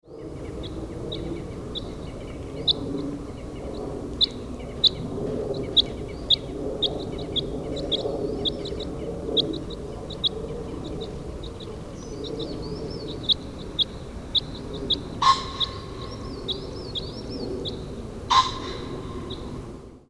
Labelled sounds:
Red Crossbill (Loxia curvirostra)
- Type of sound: flight call
- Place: Holme Styes plantation, West Yorkshire, United Kingdom
- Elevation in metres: 380
- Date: 2020-01-22 12:40